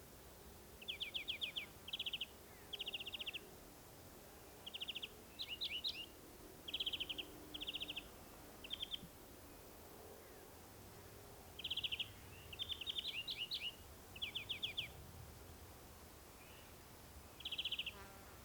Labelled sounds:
European Greenfinch (Chloris chloris)
- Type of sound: song